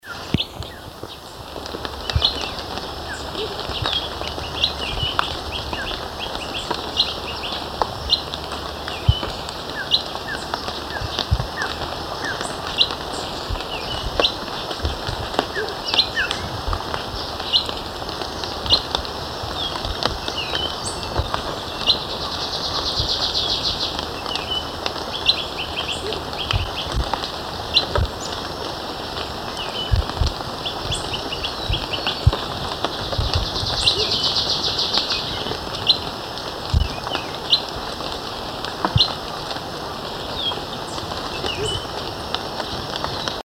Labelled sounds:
Choco Tyrannulet (Zimmerius albigularis)
- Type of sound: song
- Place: Pichincha: Río Silanche N Simón Bolívar, Ecuador
- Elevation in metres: 465
- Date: 2002-07-07 07:45